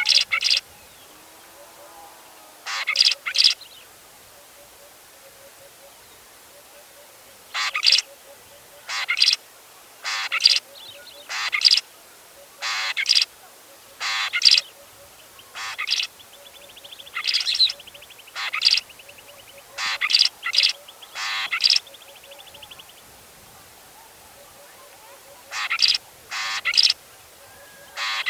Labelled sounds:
Somali Fiscal (Lanius somalicus)
- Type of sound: song